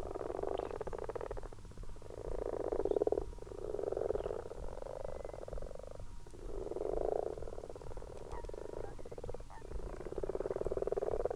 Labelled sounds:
Common Frog (Rana temporaria)
- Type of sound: advertisement call